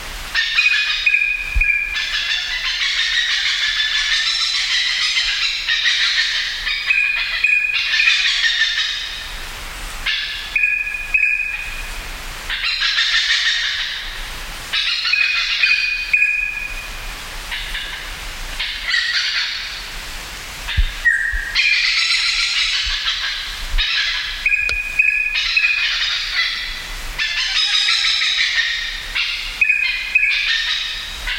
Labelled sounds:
Oriental Pied Hornbill (Anthracoceros albirostris)
- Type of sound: call